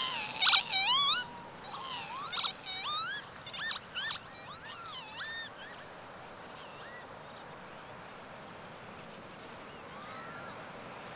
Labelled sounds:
Northern Lapwing (Vanellus vanellus)
- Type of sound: nocturnal flight call